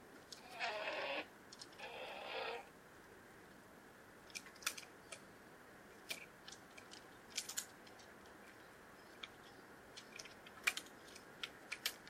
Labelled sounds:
Hooded Crow (Corvus cornix)
- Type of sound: call, subsong
- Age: adult, juvenile
- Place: Berlin-Kreuzberg, Germany
- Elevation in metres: 40
- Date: 2022-07-26 08:02
- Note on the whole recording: Adult and juvenile Hooded crows while foraging. Urban enviroment with maple, poplar, basswood and plane trees, and also some bushes and lawns. Feeding place covered with gravel. WS853. Gain: 0 dB; NR: -6 dB; LPF: No; HPF: No. 18°C, light wind sw, overcast. Bird ID verified by automatic wildlife camera